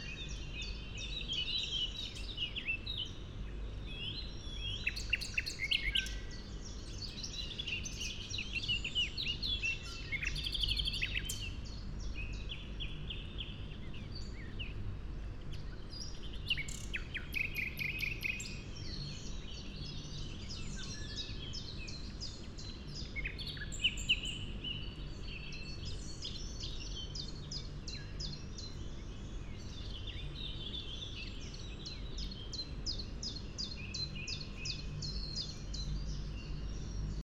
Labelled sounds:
Common Nightingale (Luscinia megarhynchos)
- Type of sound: song